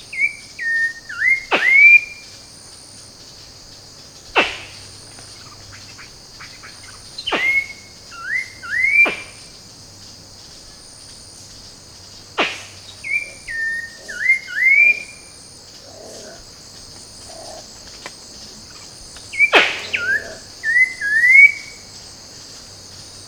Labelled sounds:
Tanzanian Illadopsis (Illadopsis distans)
- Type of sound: song